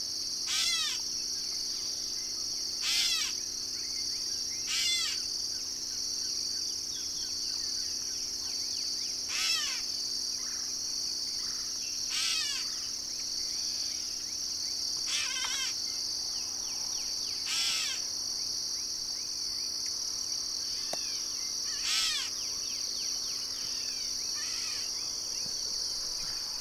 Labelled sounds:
Grey Catbird (Dumetella carolinensis)